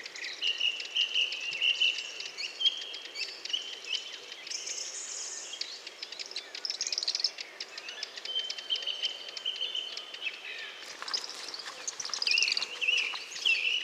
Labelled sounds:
Common Grasshopper Warbler (Locustella naevia)